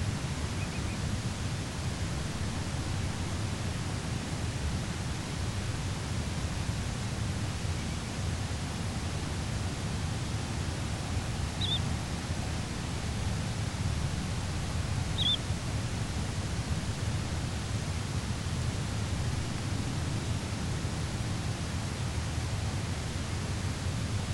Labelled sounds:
Eurasian Whimbrel (Numenius phaeopus)
- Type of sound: nocturnal flight call